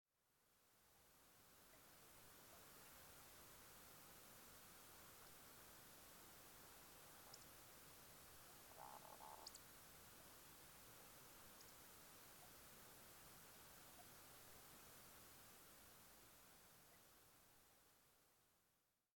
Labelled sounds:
Eurasian Woodcock (Scolopax rusticola)
- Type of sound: nocturnal flight call
- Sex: male
- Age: adult
- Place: Rùm, Highland Council, Scotland, United Kingdom
- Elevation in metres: 10
- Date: 2023-03-17 05:18